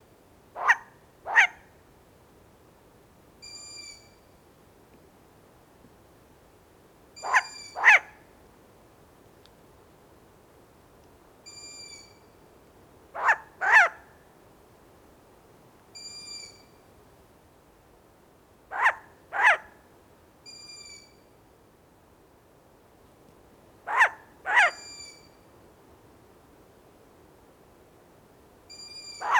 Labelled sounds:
Long-eared Owl (Asio otus)
- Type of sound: alarm call
- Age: adult
- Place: Great Britain, Northumberland, England, United Kingdom
- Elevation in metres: 300
- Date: 1991-07-13 23:30
- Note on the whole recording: adult alarm calls flying around recordist; nearby fledged young calling